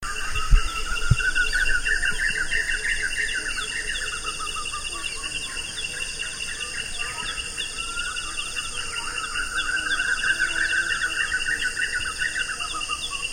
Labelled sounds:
Black Cuckoo (Cuculus clamosus)
- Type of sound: song
- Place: Twifo, Central, Ghana
- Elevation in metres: 140
- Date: 2016-11-15 08:00